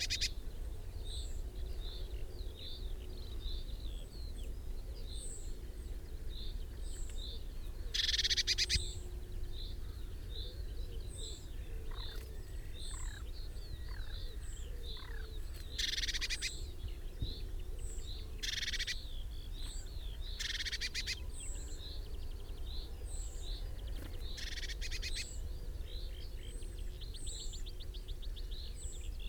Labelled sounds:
Eurasian Blue Tit (Cyanistes caeruleus)
- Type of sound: call
- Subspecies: obscurus
- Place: Ryedale District (near West Heslerton), North Yorkshire, England, United Kingdom
- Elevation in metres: 170
- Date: 2018-05-09 06:56